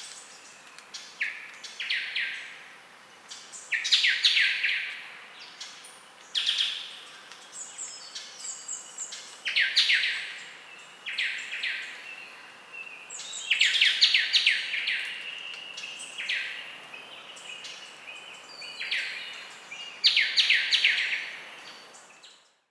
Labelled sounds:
White-cheeked Honeyeater (Phylidonyris niger)